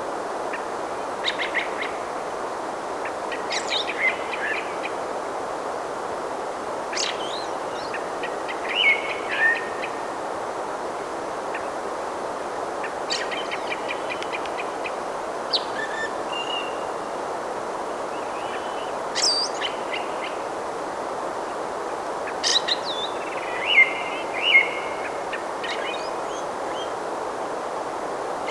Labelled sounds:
Dusky Thrush (Turdus eunomus)
- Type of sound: song